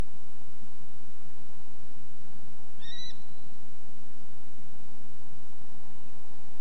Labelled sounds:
Little Grebe (Tachybaptus ruficollis)
- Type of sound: nocturnal flight call
- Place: Ballyvoge, Cork, County Cork, Ireland
- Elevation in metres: 50
- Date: 2021-11-02 04:00